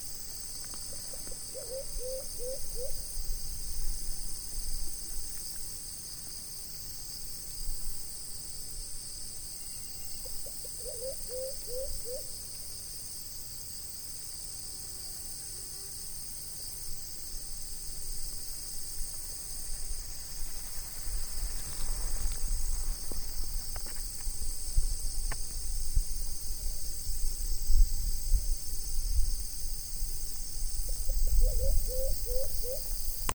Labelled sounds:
Sula Cuckoo-Dove (Turacoena sulaensis)
- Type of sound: song